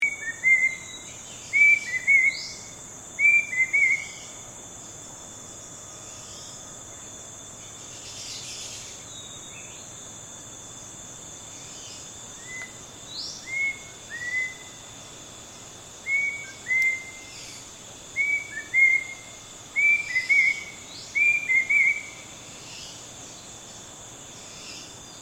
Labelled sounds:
Rusty-breasted Cuckoo (Cacomantis sepulcralis)
- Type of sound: song
- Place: Negros; Mt. Canlaon, Philippines
- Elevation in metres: 850
- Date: 2010-05-02
- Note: Previously published on AVoCet as AV10659. Certainty: slightly less than 100%. ID determined by: not specifically indicated; recordist assigns tentatively to sepulcralis. GPS: estimate from Google Earth